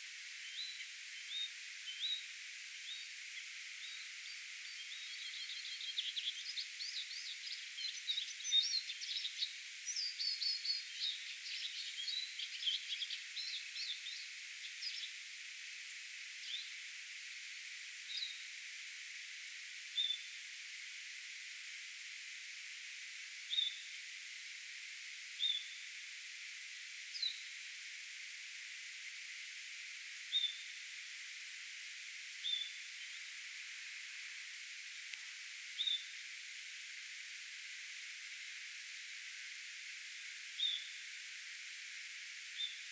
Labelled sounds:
Eurasian Siskin (Spinus spinus)
- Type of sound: call